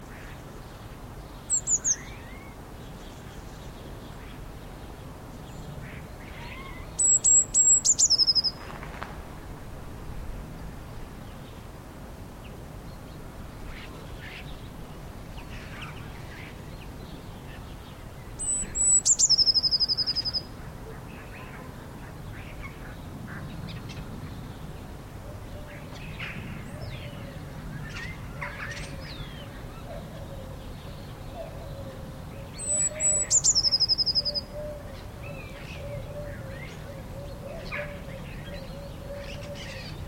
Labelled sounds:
Eurasian Blue Tit (Cyanistes caeruleus)
- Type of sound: call
- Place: Driel, Overbetuwe, Gelderland, Netherlands
- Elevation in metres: 10
- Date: 2016-11-26 07:30